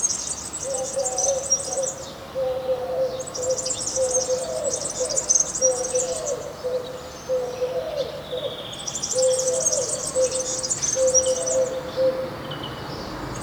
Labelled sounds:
Eurasian Collared Dove (Streptopelia decaocto)
- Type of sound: song
- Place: Santa Maria, Mato Santo Espírito(near Tavira), Tavira, Faro, Portugal
- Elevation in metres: 30
- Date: 2020-04-08 07:52